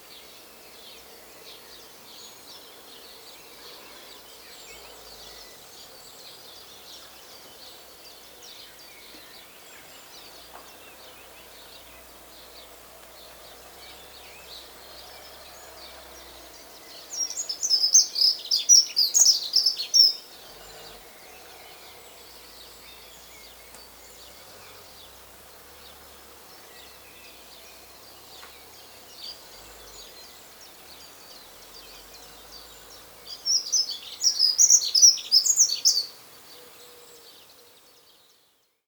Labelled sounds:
Dunnock (Prunella modularis)
- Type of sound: song